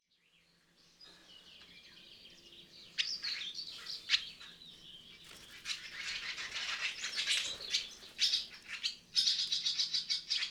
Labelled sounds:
Barn Swallow (Hirundo rustica)
- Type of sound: begging call, call
- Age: adult, juvenile
- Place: Hijken, Midden-Drenthe, Drenthe, Netherlands
- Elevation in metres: 20
- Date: 2022-06-26 7:26